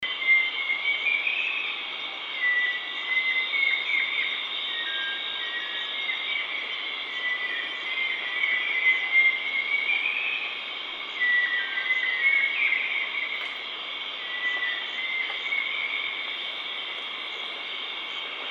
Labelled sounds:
Hook-billed Kingfisher (Melidora macrorrhina)
- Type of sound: song
- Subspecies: jobiensis
- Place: Keki Lodge area, Madang Province, Papua New Guinea
- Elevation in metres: 850
- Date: 2015-07-30 22:09
- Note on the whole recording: Calling on a moon-lit night well after dark - at least three birds calling within quite a small area, and possibly more